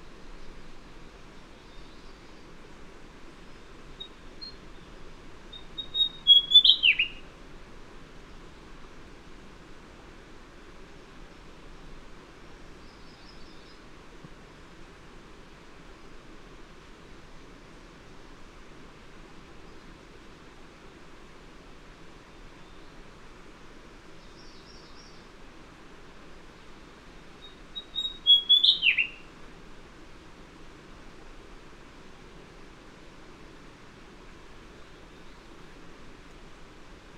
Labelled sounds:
Grey-bellied Tesia (Tesia cyaniventer)